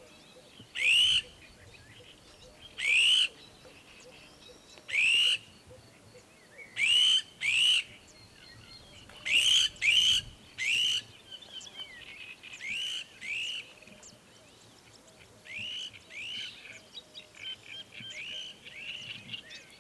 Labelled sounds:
Iberian Magpie (Cyanopica cooki)